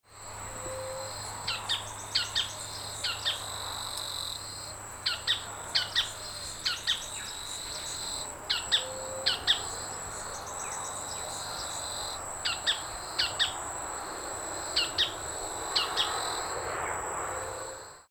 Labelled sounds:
Hoary-throated Spinetail (Synallaxis kollari)
- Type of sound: song
- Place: Urariquera bridge, north of Boa Vista, Brazil
- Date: 2010-11-21